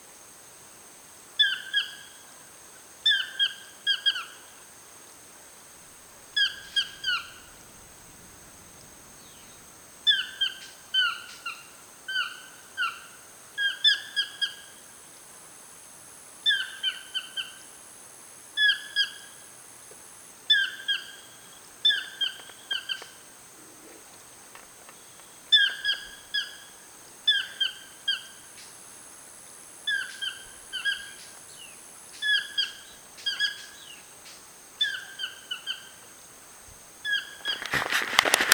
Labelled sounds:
Yellow-throated Toucan (Ramphastos ambiguus)